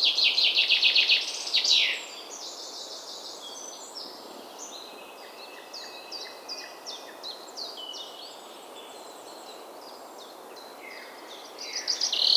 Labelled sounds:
Common Chaffinch (Fringilla coelebs)